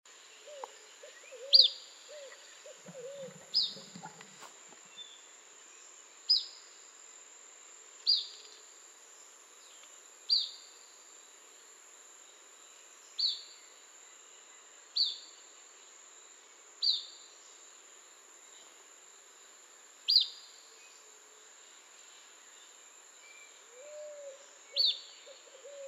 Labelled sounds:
Yellow-bellied Flycatcher (Empidonax flaviventris)
- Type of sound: call
- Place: Paval, Chiapas, Mexico
- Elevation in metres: 500
- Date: 2015-03-28 17:46
- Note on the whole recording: wintering bird calling from the lower branch of a tall forest tree; interval shortened at 1:42